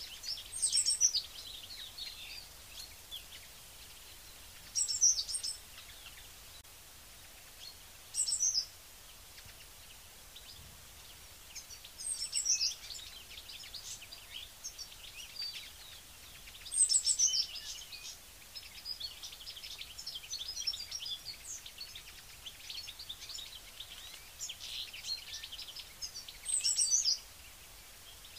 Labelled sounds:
Common Linnet (Linaria cannabina)